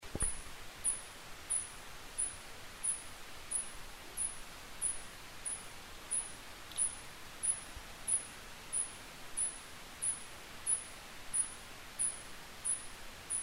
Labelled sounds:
Speckled Hummingbird (Adelomyia melanogenys)
- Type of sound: call, reproducción?
- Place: Bojacá, Cundinamarca, Colombia
- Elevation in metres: 2300
- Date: 2016-01-15 13:30